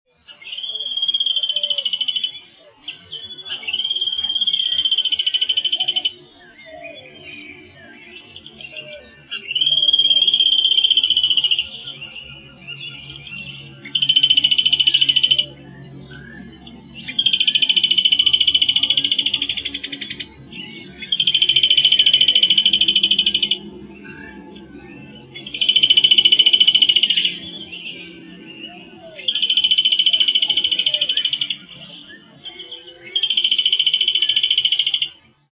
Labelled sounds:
Trilling Gnatwren (Ramphocaenus melanurus)
- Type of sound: song
- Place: Santa Rosa National Park, Costa Rica